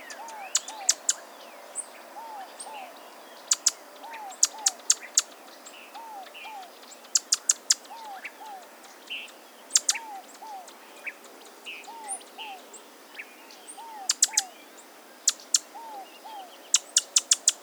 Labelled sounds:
Stripe-headed Sparrow (Peucaea ruficauda)